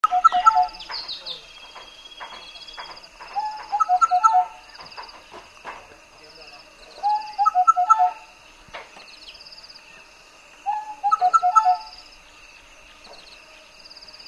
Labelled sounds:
Tropical Boubou (Laniarius major)
- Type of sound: duet, song, duet song
- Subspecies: major
- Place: Lake Mburo National Park, Uganda
- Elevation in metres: 1330
- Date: 2015-09-11 06:45